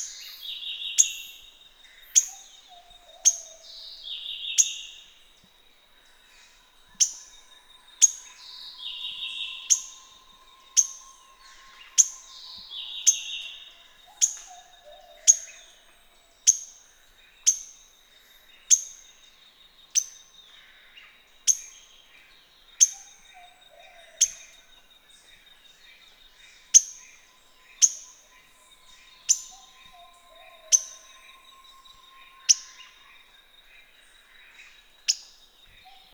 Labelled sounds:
Grey-throated Leaftosser (Sclerurus albigularis)
- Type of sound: call